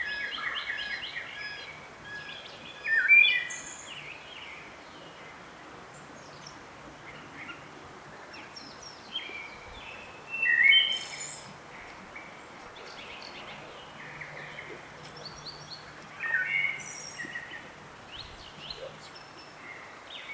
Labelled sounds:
Wood Thrush (Hylocichla mustelina)
- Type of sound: song